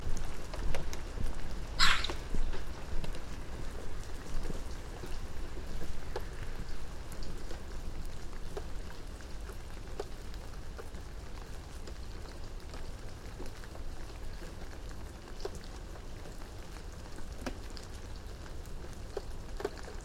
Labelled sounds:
Eurasian Magpie (Pica pica)
- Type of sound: call, rain
- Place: F44 - LA-CHAPELLE-SUR-ERDRE, center, France
- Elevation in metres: 30
- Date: 2016-01-03 07:30
- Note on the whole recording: wildtronics, under rain condition. still dark and the bird move in a tree calling few times